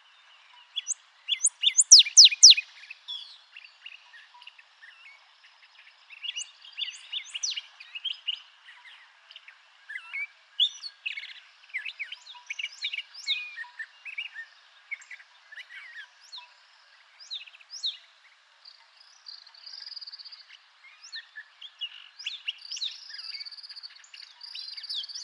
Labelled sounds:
Curve-billed Thrasher (Toxostoma curvirostre)
- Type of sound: song